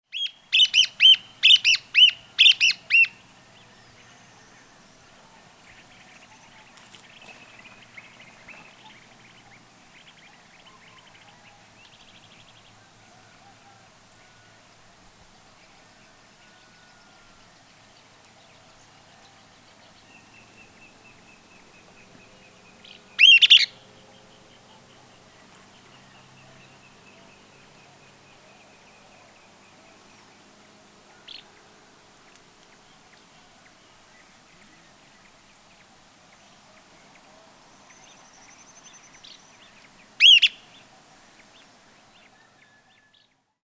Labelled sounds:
Lesser Wagtail-Tyrant (Stigmatura napensis)
- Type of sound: canto
- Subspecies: bahiae
- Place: Sítio Pau Preto, Potengi-CE, Ceará, Brazil
- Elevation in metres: 560
- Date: 2017-06-03 06:25
- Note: habitat:Mata Seca; recorder:Sony PCM-M10; microphone:Sennheiser ME-066; volume setting:6.; weather:Nublado